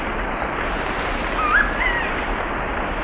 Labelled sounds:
Waved Woodpecker (Celeus undatus)
- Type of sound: song?
- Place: La Escalera, Sierra de Lema, Bolívar, Venezuela
- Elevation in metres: 1300
- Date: 1994-07-14
- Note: Rushing creek in background